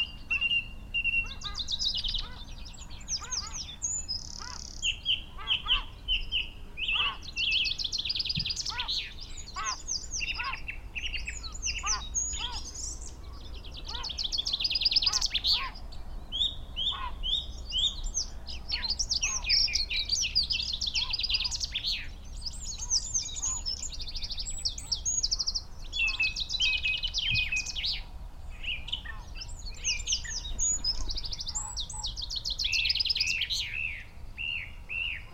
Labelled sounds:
Common Chaffinch (Fringilla coelebs)